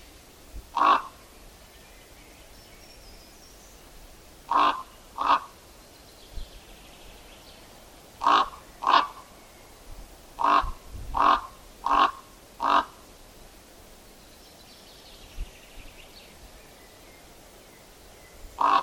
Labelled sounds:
Northern Raven (Corvus corax)
- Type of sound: call